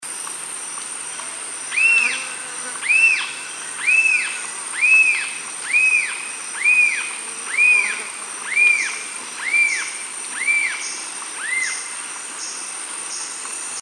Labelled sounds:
Paradise Jacamar (Galbula dea)
- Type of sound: song
- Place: Reserva Extrativista Alto Juruá. Pedra Pintada, Brazil
- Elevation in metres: 240
- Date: 1999-09-18 11:16
- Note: terra firme fores